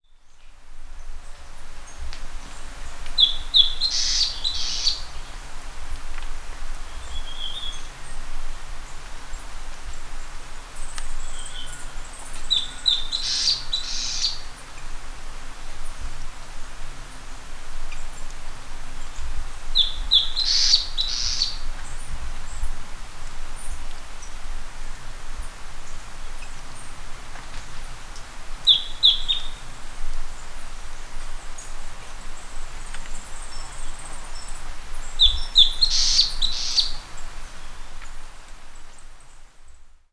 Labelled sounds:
Streak-headed Antbird (Drymophila striaticeps)
- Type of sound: song
- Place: La Mesenia, Colombia
- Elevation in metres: 2450